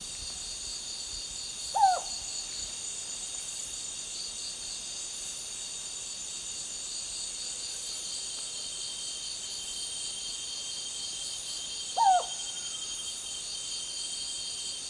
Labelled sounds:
Collared Scops Owl (Otus lettia)
- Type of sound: call, song
- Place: eBird hotspot: Baan Maka Nature Lodge, Kaeng Krachan, Thailand
- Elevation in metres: 130
- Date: 2023-02-10 20:55